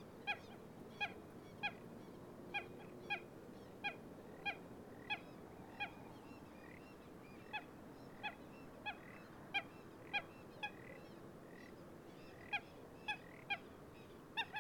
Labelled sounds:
White-backed Stilt (Himantopus melanurus)